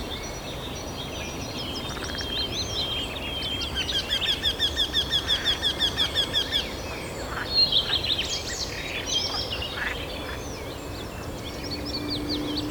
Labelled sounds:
Eurasian Wryneck (Jynx torquilla)
- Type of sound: song